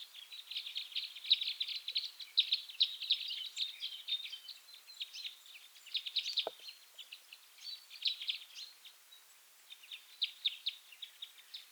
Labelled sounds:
Red Crossbill (Loxia curvirostra)
- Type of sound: call